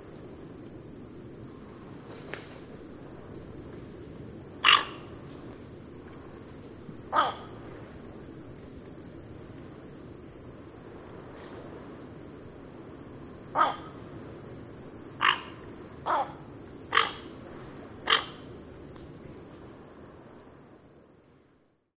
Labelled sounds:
Pacific Reef Heron (Egretta sacra)
- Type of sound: call